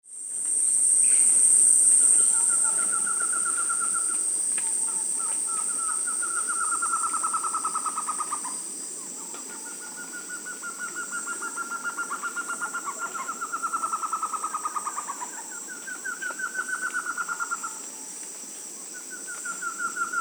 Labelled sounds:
White-tailed Trogon (Trogon chionurus)
- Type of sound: song
- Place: El Valle-Utría National Park Trail, Colombia
- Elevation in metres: 30
- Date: 2017-01-29 09:27